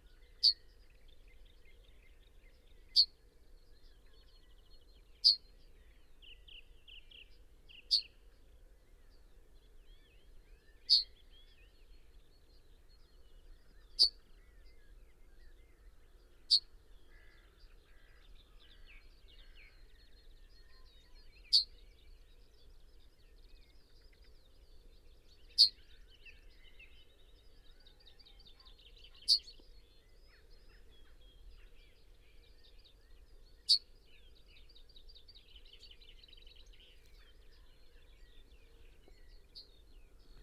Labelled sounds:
Yellowhammer (Emberiza citrinella)
- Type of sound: call